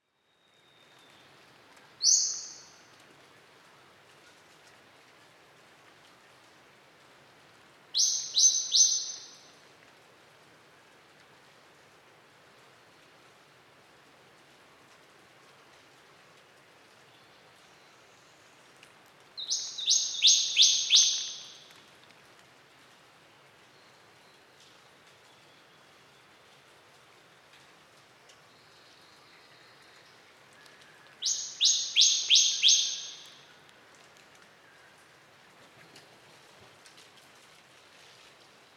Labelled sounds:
Rufous Scrubbird (Atrichornis rufescens)
- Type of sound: call, song
- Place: Werrikimbe National Park, Australia
- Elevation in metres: 1100
- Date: 2016-07-18 07:00
- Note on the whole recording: Starts with single-note call then goes into typical song phrases